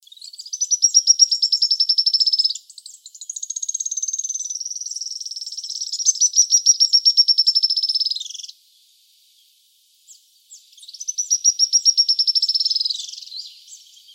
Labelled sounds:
Bolivian Spinetail (Cranioleuca henricae)
- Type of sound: call, song
- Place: Along road down to the Río Khatu; near Inquisivi, La Paz, Bolivia
- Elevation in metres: 2300
- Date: 2015-05-11 08:30